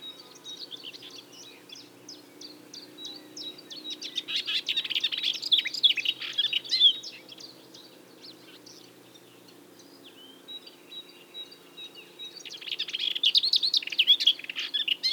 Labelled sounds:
Hume's Whitethroat (Curruca althaea)
- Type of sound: song